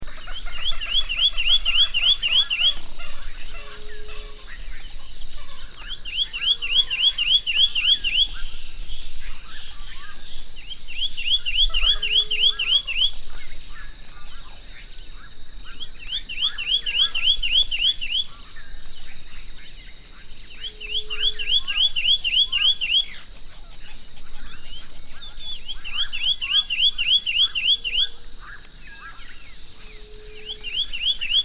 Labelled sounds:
Lemon-chested Greenlet (Hylophilus thoracicus)
- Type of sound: song
- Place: Reserva Ecológica de Guapi Açu (REGUA), RJ, Brazil
- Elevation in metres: 30
- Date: 2014-09-19 05:49